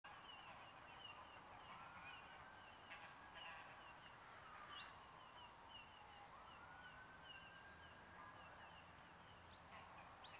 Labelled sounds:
Eurasian Bullfinch (Pyrrhula pyrrhula)
- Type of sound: call
- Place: Selbrigg, Norfolk, England, United Kingdom
- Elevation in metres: 60
- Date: 2017-01-02 08:30